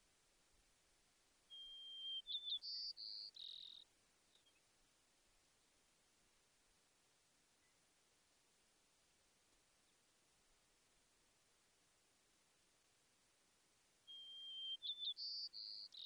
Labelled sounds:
White-crowned Sparrow (Zonotrichia leucophrys)
- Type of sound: song